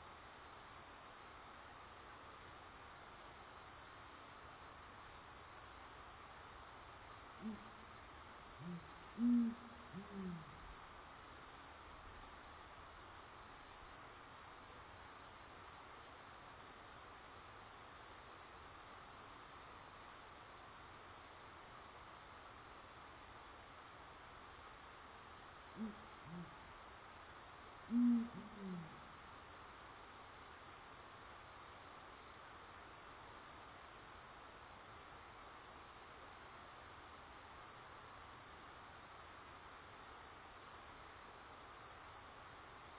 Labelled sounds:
Blakiston's Fish Owl (Bubo blakistoni)
- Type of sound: duet